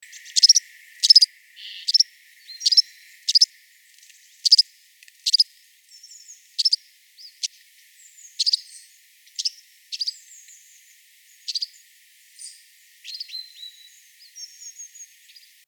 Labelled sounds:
European Serin (Serinus serinus)
- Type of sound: flight call
- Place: Forêt de Sénart (near Montgeron), Essonne, Île-de-France, France
- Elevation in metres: 80
- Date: 2013-09-05 08:30
- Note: Classic calls in flight